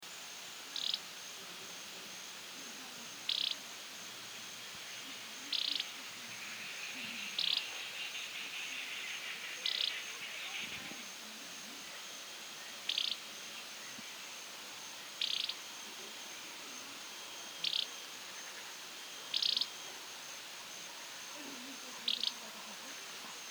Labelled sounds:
Jameson's Firefinch (Lagonosticta rhodopareia)
- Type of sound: call
- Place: Mjejane Private Game Reserve, Hectorspruit, Mpumalanga, South Africa
- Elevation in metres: 220
- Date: 2017-07-06 17:30
- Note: The fast trilled call of this species, often likened to a purring cat. This sound is often mimicked by the host-specific brood parasite, Purple Indigobird. Dense riverine thicket